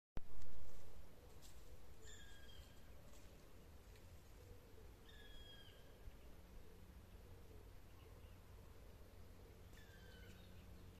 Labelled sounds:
Black Woodpecker (Dryocopus martius)
- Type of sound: call
- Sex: male
- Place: Treviso, Provincia di Treviso, Veneto, Italy
- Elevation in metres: 20
- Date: 2021-02-21 11:00